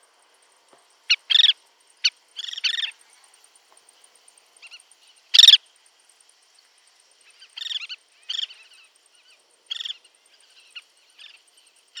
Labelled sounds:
Collared Pratincole (Glareola pratincola)
- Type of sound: call, flight call
- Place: Arles, Bouches-du-Rhône, Provence-Alpes-Côte d'Azur, France
- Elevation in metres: 0
- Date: 2017-07-09 16:00